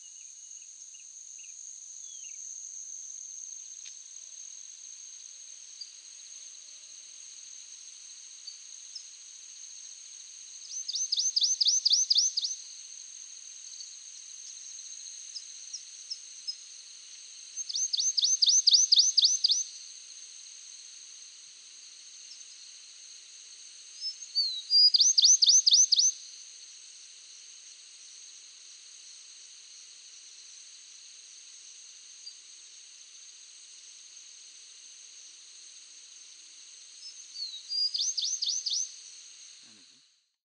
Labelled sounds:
Cabanis's Bunting (Emberiza cabanisi)
- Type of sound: song